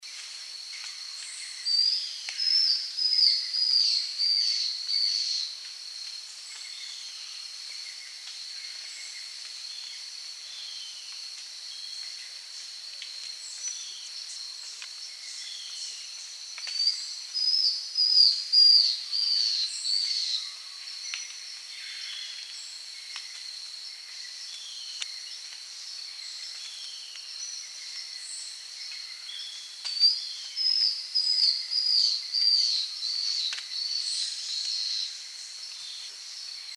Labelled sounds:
Scaled Antbird (Drymophila squamata)
- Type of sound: song
- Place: Parque Nacional do Monte Pascoal, Porto Seguro, Bahia, Brazil
- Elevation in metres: 160
- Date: 2012-07-17 16:15
- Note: DCB 658-11